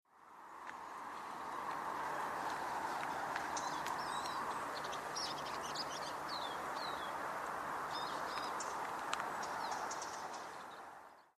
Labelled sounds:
Eurasian Siskin (Spinus spinus)
- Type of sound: call in flock, flight call, song
- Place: São Vicente, Braga, Portugal
- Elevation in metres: 190
- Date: 2020-01-10 11:26
- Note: Town noise